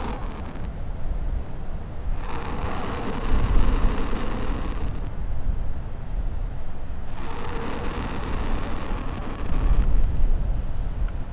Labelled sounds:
Turkey Vulture (Cathartes aura)